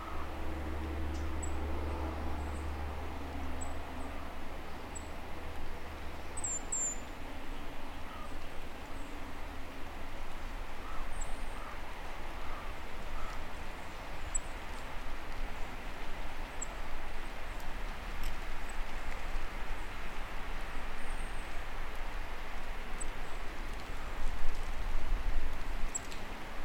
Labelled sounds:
Brown Creeper (Certhia americana)
- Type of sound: call